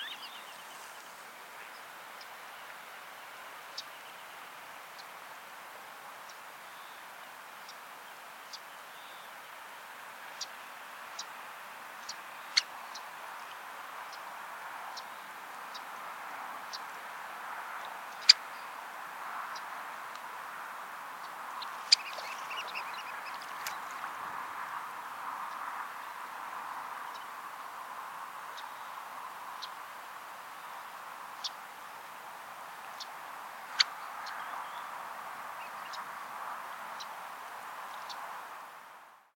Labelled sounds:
Red-necked Phalarope (Phalaropus lobatus)
- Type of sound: call